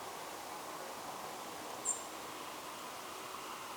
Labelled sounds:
European Robin (Erithacus rubecula)
- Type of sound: nocturnal flight call
- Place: Chassey, Côte-d'Or, Bourgogne-Franche-Comté, France
- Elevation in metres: 320
- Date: 2023-09-12 06:43